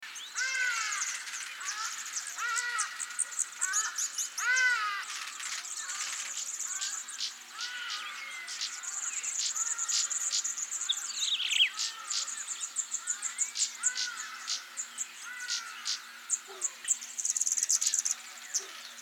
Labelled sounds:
Red-collared Widowbird (Euplectes ardens)
- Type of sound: song
- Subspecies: ardens
- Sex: male
- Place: Marshes near Amahlathi Local Municipality (near Stutterheim), Amatole, Eastern Cape, South Africa
- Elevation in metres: 900
- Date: 2019-11-14 05:22